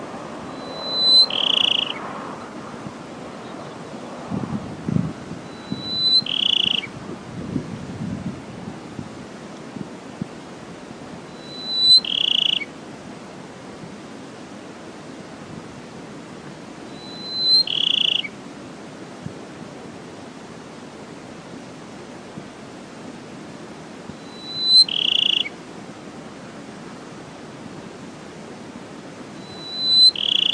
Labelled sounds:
African Rock Pipit (Anthus crenatus)
- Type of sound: song
- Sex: male
- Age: adult
- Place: Mangaung (near Bloemfontein), Motheo, Free State, South Africa
- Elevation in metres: 1500
- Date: 1995-12-07 09:00